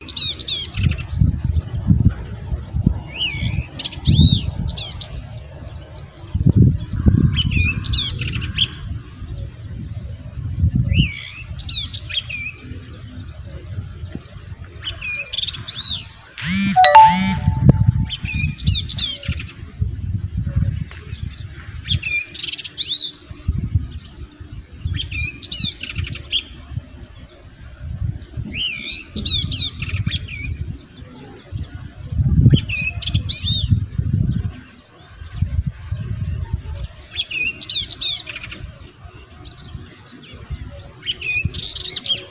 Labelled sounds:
Little Rock Thrush (Monticola rufocinereus)
- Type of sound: song
- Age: adult
- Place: Oldonyosambu, Arusha, Tanzania
- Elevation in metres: 1800
- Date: 2022-10-20 8:21
- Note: bird vocallising naturally after playback